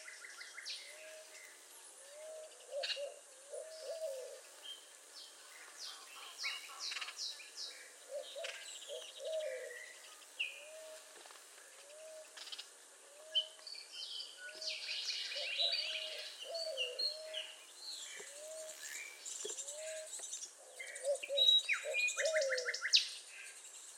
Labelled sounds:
Streak-backed Oriole (Icterus pustulatus)